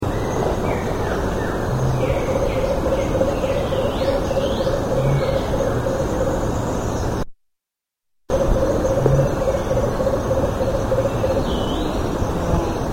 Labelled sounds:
Lemon-throated Barbet (Eubucco richardsoni)
- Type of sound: Song
- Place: Serranías Beu & Chepete, Pilón Lajas Biosphere R., La Paz, Bolivia
- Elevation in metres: 750
- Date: 1995-12-01 6:20